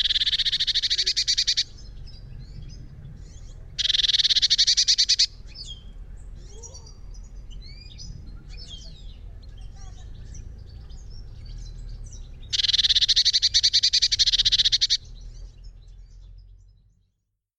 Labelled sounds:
Eurasian Blue Tit (Cyanistes caeruleus)
- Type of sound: alarm call